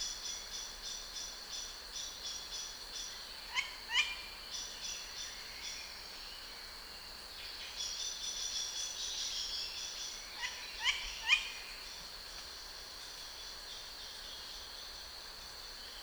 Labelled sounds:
Tawny Owl (Strix aluco)
- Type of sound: call